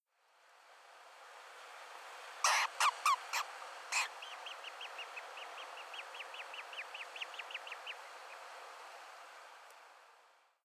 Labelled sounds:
Elliot's Storm Petrel (Oceanites gracilis)
- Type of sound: begging call, call, hatchling or nestling, sex un
- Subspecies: gracilis
- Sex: female, male
- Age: adult, juvenile, nestling
- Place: Isla Chungungo, Chile
- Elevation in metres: 30
- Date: 2020-01-06 02:41